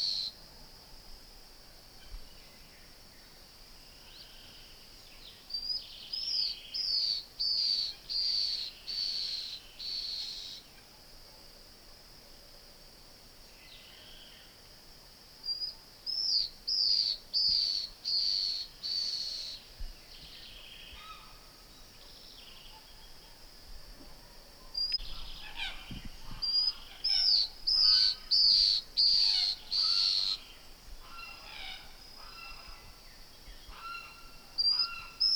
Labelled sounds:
Scaled Antbird (Drymophila squamata)
- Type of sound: song